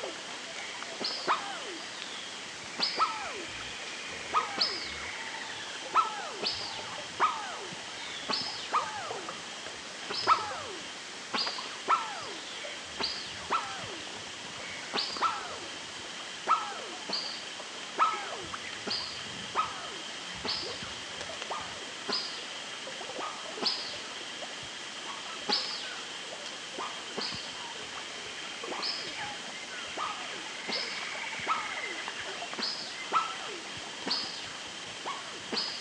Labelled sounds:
Bare-faced Curassow (Crax fasciolata)